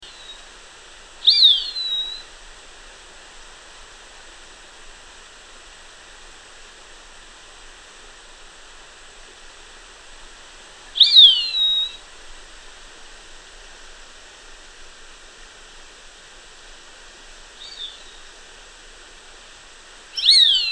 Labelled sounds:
Roadside Hawk (Rupornis magnirostris)
- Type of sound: song
- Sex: male
- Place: Quebrada la Honda, zona 1, Ibagué, Tolima, Colombia
- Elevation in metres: 850
- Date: 2017-07-20 14:54